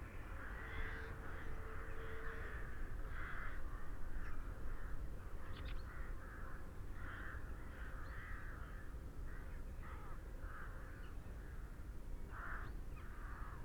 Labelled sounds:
Rook (Corvus frugilegus)